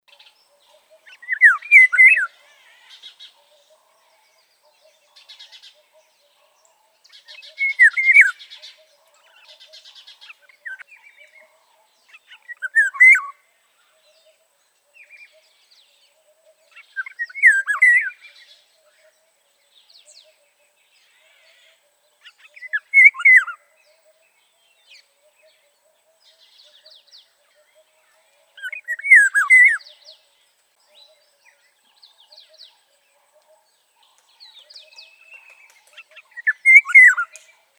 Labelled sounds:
African Golden Oriole (Oriolus auratus)
- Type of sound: song
- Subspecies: notatus
- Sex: male
- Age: adult
- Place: Kruger Park (near Kruger National Park), Mopani, Limpopo, South Africa
- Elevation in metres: 360
- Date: 1963-12-07 11:30